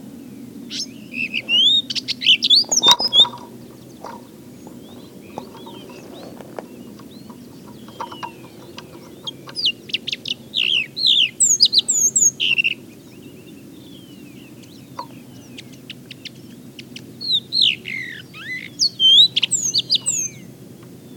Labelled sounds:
Sabota Lark (Calendulauda sabota)
- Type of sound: song
- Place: neus se Berg, Kleinbegin, Groblershoop, Northern Cape, South Africa
- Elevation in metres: 1000
- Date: 2018-01-25 09:00